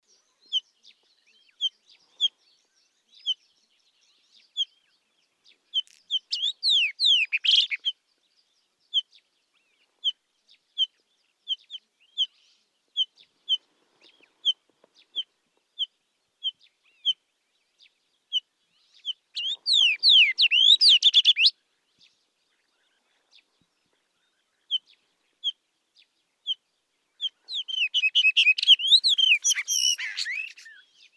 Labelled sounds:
Common Rock Thrush (Monticola saxatilis)
- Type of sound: call, song
- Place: Erdenesant, Mongolia
- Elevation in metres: 1430
- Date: 2013-05-23 05:55